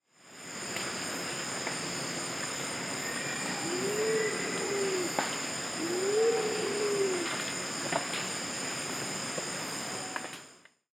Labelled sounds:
Grey-headed Fruit Dove (Ptilinopus hyogastrus)
- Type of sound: song
- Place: Weda, Central Halmahera, North Maluku, Indonesia
- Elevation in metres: 80
- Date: 2019-09-01 08:00